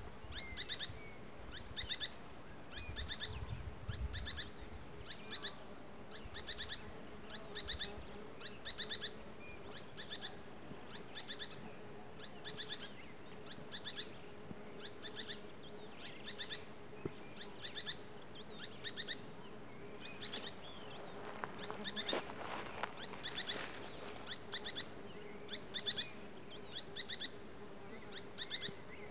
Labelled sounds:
Spix's Spinetail (Synallaxis spixi)
- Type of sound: song